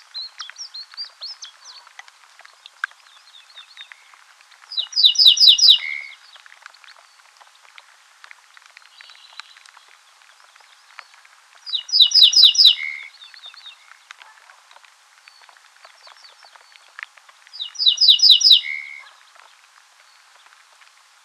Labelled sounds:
Ortolan Bunting (Emberiza hortulana)